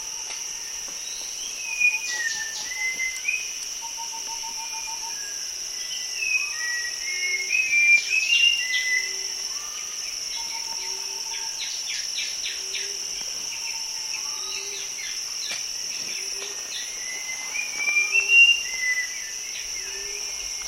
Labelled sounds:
Sooty-capped Babbler (Malacopteron affine)
- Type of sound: song
- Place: Taman Negara, Sungai Relau, Merapoh, Pahang, Malaysia
- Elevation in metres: 180
- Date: 2014-06-27 08:00